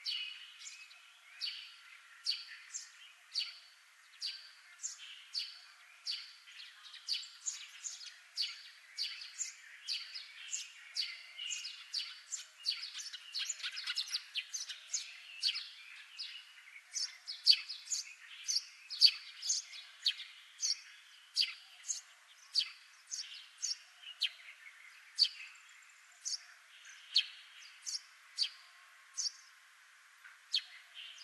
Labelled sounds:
Eurasian Tree Sparrow (Passer montanus)